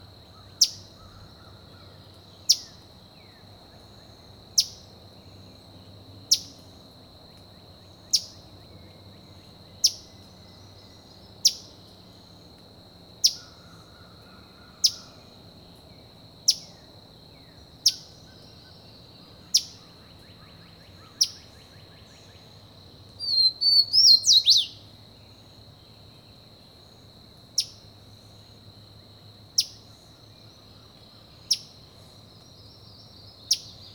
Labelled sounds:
Swainson's Warbler (Limnothlypis swainsonii)